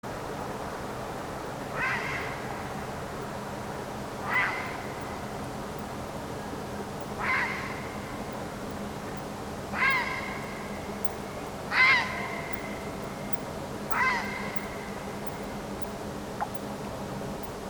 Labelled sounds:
Grey Heron (Ardea cinerea)
- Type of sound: call
- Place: Kozlovskiy rayon, Chuvashia, Russian Federation
- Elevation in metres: 50
- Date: 2015-07-19 04:00